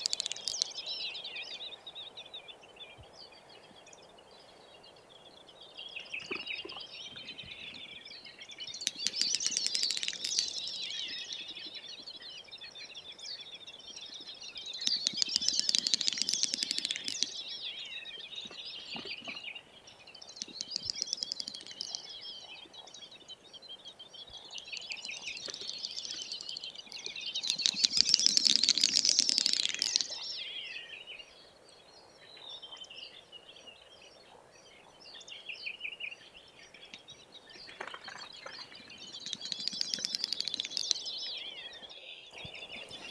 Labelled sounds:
Great Snipe (Gallinago media)
- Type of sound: lekking display male